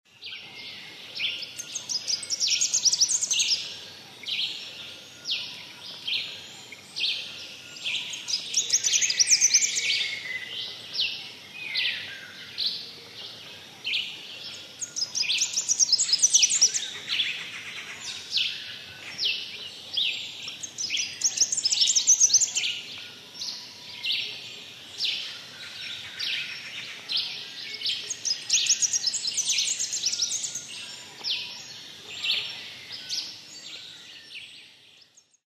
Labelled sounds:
Chestnut-capped Warbler (Basileuterus delattrii)
- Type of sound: song
- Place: Inter. del Bosque, Nicaragua